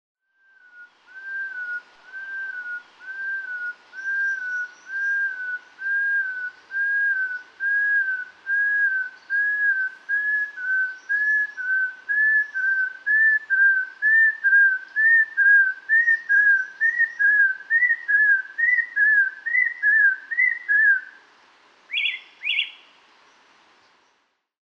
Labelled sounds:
Barred Long-tailed Cuckoo (Cercococcyx montanus)
- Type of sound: call
- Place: Magamba forest reserve, Tanga, Tanzania
- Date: 2019-11-01 18:00